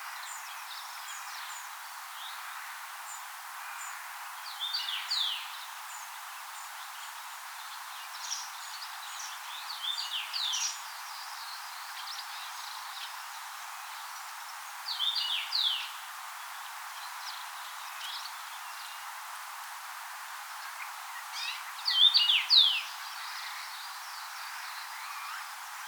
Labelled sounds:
Common Rosefinch (Carpodacus erythrinus)
- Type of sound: song